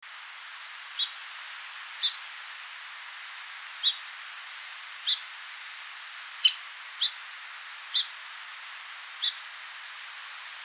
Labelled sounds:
Downy Woodpecker (Dryobates pubescens)
- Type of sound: call
- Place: Columbia Childrens Arboretum, Portland, Multnomah County, Oregon, United States
- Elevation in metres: 0
- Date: 2019-01-23 12:00